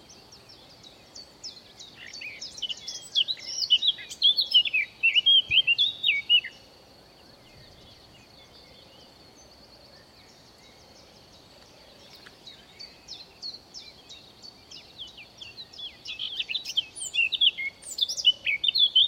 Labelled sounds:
Eurasian Blackcap (Sylvia atricapilla)
- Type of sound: song